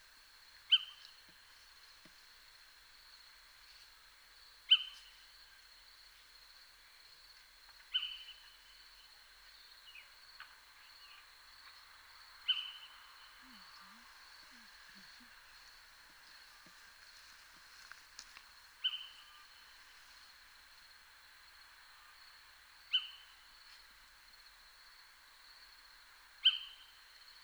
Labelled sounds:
Little Owl (Athene noctua)
- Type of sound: song